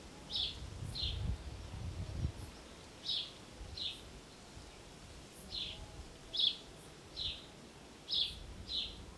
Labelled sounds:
House Sparrow (Passer domesticus)
- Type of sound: call
- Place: Gmina Krzemieniewo (near Bojanice), leszczyński, Wielkopolskie, Poland
- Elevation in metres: 100
- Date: 2021-08-10 08:02